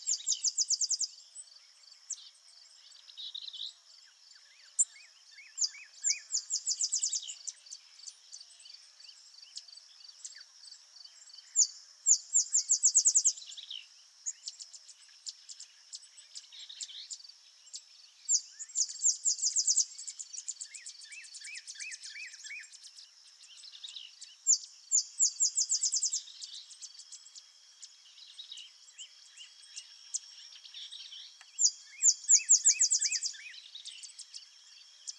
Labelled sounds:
Rufous-winged Sparrow (Peucaea carpalis)
- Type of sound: song